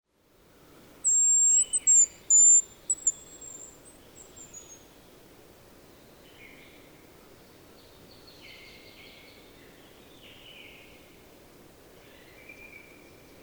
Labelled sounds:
Hazel Grouse (Tetrastes bonasia)
- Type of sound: song
- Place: Aklais purvs, Latvia
- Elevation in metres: 70
- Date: 2010-04-12 15:45